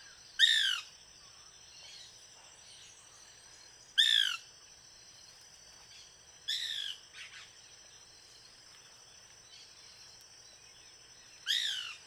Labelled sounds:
White Woodpecker (Melanerpes candidus)
- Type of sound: call